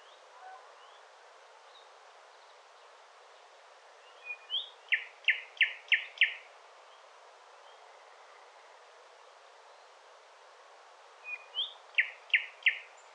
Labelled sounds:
Thrush Nightingale (Luscinia luscinia)
- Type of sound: song